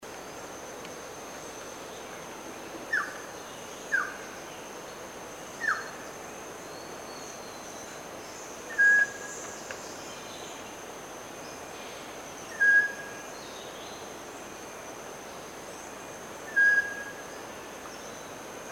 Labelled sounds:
Scarlet-rumped Cacique (Cacicus microrhynchus)
- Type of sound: song
- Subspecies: pacificus
- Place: Pichincha: Río Guaycuyacu, Ecuador
- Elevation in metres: 550
- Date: 2004-07-03 08:00